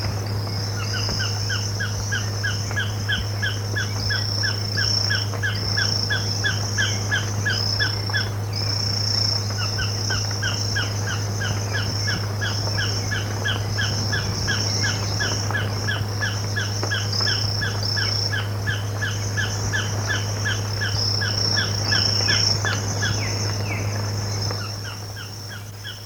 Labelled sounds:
Choco Tapaculo (Scytalopus chocoensis)
- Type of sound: song